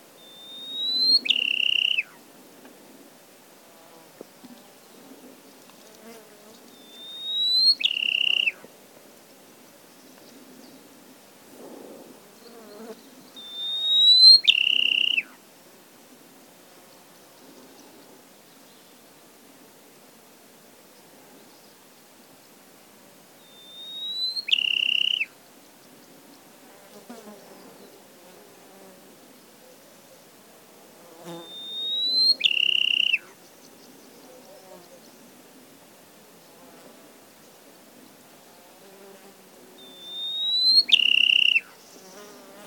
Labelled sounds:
African Rock Pipit (Anthus crenatus)
- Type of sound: song